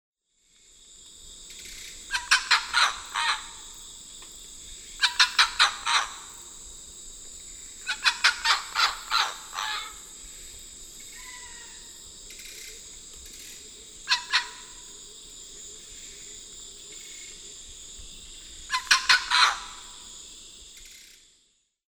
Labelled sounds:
Red-throated Caracara (Ibycter americanus)
- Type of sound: call
- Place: Sucumbíos: 'La Selva Jungle Lodge', n bank Río Napo, Ecuador
- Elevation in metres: 220